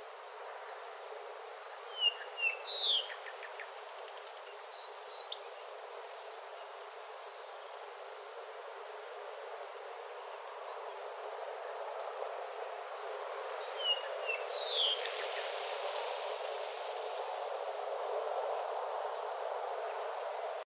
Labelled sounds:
Apapane (Himatione sanguinea)
- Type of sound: song